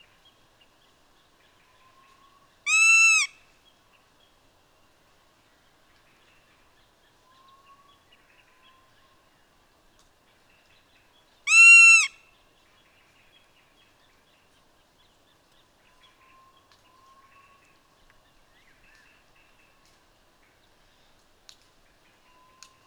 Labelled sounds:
Lesser Yellownape (Picus chlorolophus)
- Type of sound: call